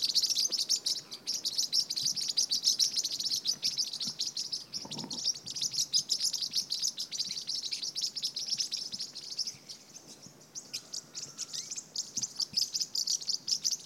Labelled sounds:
Pacific Parrotlet (Forpus coelestis)